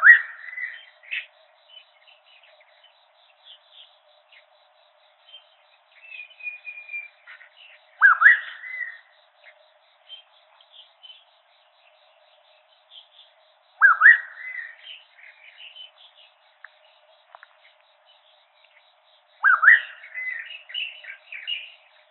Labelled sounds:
Grey-sided Scimitar Babbler (Erythrogenys swinhoei)
- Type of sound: song